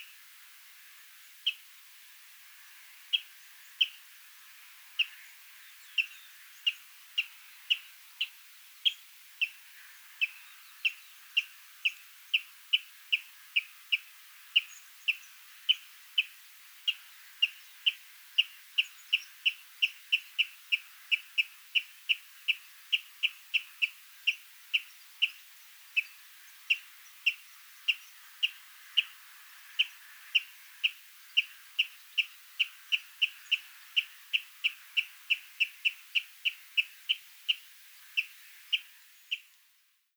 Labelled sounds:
Water Rail (Rallus aquaticus)
- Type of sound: song